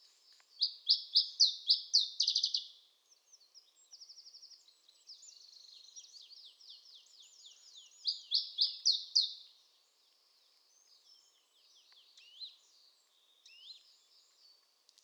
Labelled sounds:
Iberian Chiffchaff (Phylloscopus ibericus)
- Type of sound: song